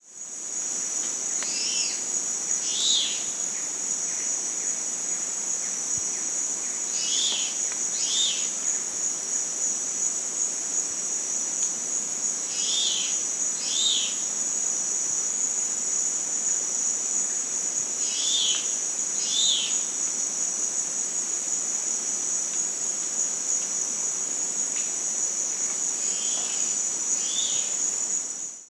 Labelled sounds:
Zimmer's Flatbill (Tolmomyias assimilis)
- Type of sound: song
- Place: Porto Alegre camp -- Biological Dynamics of Forest Fragments Project, Brazil
- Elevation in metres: 120
- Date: 2018-07-20 09:13